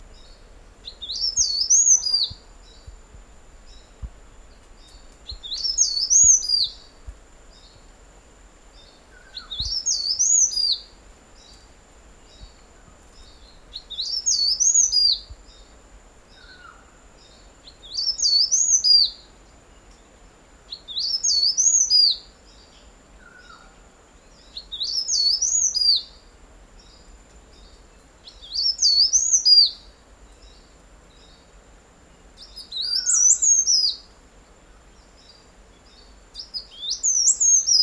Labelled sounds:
Rote Leaf Warbler (Phylloscopus rotiensis)
- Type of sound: song
- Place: Daurendale, Roti Island, Indonesia
- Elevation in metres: 30
- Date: 2014-03-31 11:32